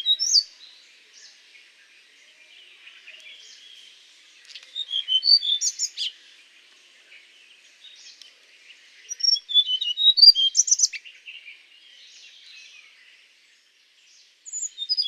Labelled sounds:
Tickell's Blue Flycatcher (Cyornis tickelliae)
- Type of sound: song